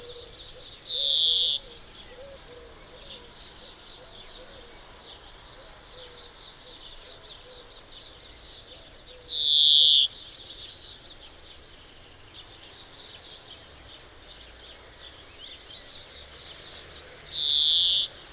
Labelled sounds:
European Greenfinch (Chloris chloris)
- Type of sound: song
- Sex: male
- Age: adult
- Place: Arrondissement de Parthenay (near Vasles), Deux-Sèvres, Nouvelle-Aquitaine, France
- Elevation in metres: 160
- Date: 2023-06-16 07:00